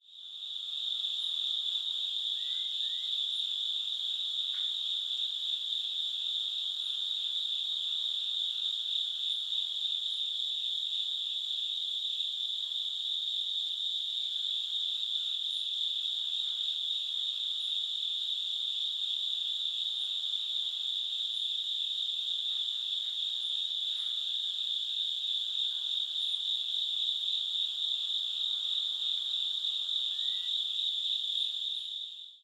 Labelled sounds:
Eurasian Curlew (Numenius arquata)
- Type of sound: nocturnal flight call
- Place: Sakhalvasho, Adjara, Georgia
- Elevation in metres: 340
- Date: 2021-09-15 05:49